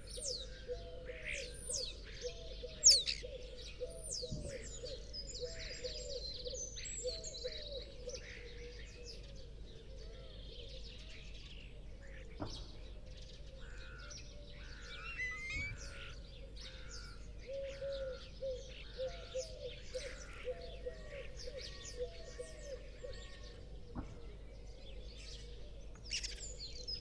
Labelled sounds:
Common Starling (Sturnus vulgaris)
- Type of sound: call